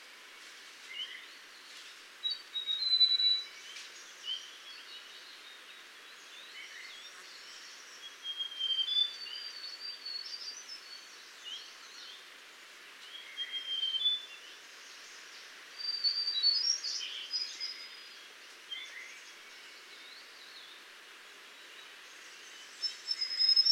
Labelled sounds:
Mountain Tailorbird (Phyllergates cucullatus)
- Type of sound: song